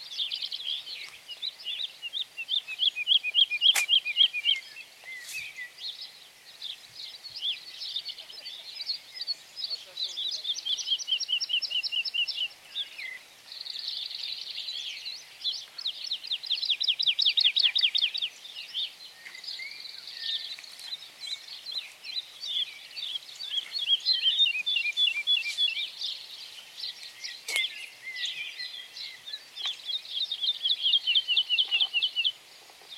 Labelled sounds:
Woodlark (Lullula arborea)
- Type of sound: song